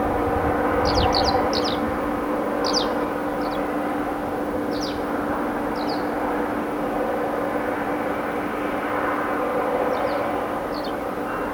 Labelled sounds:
Eurasian Skylark (Alauda arvensis)
- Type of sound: nocturnal flight call
- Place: Saint-Rambert-d'Albon, Drôme, Auvergne-Rhône-Alpes, France
- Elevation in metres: 160
- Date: 2019-03-09 03:30